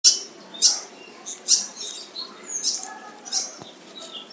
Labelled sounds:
White-throated Fantail (Rhipidura albicollis)
- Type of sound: call
- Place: Dankuni, Hooghly, West Bengal, India
- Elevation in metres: 10
- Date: 2020-05-02 08:30